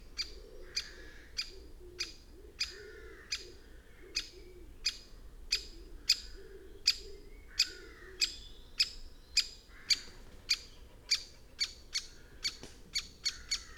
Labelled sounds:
Great Spotted Woodpecker (Dendrocopos major)
- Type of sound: call, drumming, flight call
- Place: Ryedale District (near West Heslerton), North Yorkshire, England, United Kingdom
- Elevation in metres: 170
- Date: 2014-06-13 06:50